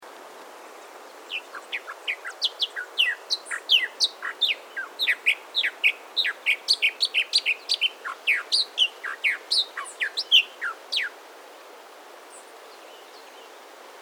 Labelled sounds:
Bahama Mockingbird (Mimus gundlachii)
- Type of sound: song
- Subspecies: hillii
- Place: Portland Cottage, Clarendon Parish, Jamaica
- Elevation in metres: 4
- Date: 2014-02-09 10:01
- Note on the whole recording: Perched in low branches of tree ~10 ft above ground. Had been singing from that spot for at least 20 minutes before began recording. Sounds <300 Hz filtered out. Several other very short clicks due to tapping the microphone cut, but only during spaces between song bouts; not affecting the spacing between songs. Sunny and hot (~30 C). Other more distant Bahama Mockingbirds were heard singing, as well as Northern Mockingbirds (not captured during this recording)